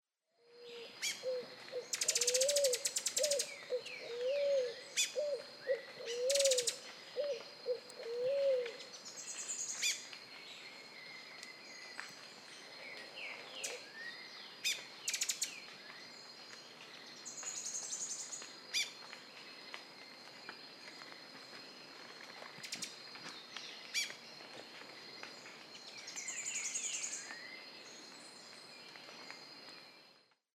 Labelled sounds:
Rufous-headed Tanager (Hemithraupis ruficapilla)
- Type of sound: song
- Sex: female, male
- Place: Águas da Prata, São Paulo, Brazil
- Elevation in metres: 1300
- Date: 2016-11-04 09:30